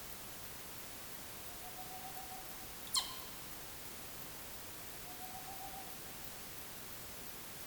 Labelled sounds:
Boreal Owl (Aegolius funereus)
- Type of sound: flight call
- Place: Nanchez, Jura, Bourgogne-Franche-Comté, France
- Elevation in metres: 1000
- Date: 2021-03-26 23:00